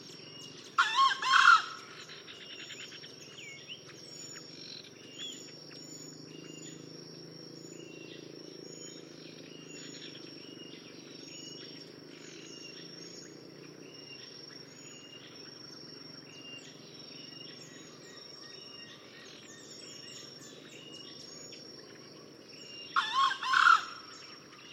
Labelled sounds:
Green Junglefowl (Gallus varius)
- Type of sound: call
- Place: Gerokgak, Kabupaten Buleleng, Bali, Indonesia
- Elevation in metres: 40
- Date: 2017-06-23 07:30